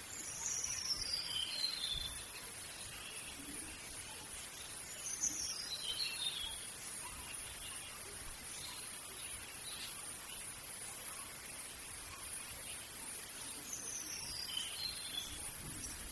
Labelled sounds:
Fulvous-chested Jungle Flycatcher (Cyornis olivaceus)
- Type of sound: song